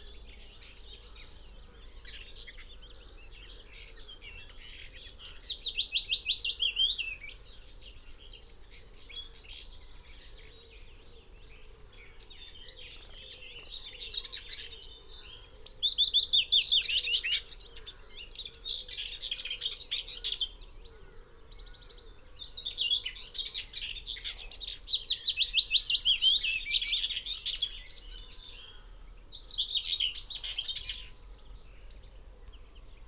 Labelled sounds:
Willow Warbler (Phylloscopus trochilus)
- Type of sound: song